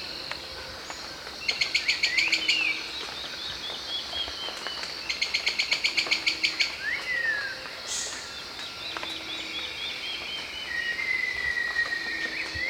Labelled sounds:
Cinnamon-crested Spadebill (Platyrinchus saturatus)
- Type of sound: call